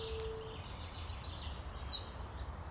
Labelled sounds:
Golden-crowned Warbler (Basileuterus culicivorus)
- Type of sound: song
- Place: Reserva Ecológica Ciudad Universitaria - Costanera Norte, Argentina
- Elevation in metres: 10
- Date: 2017-11-01 08:05